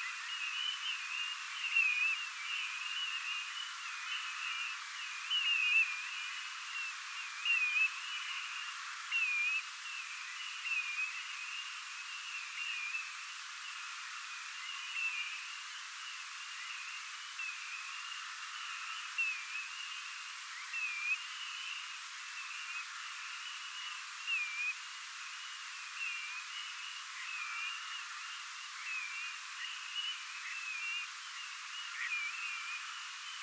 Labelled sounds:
Grey Plover (Pluvialis squatarola)
- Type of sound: nocturnal flight call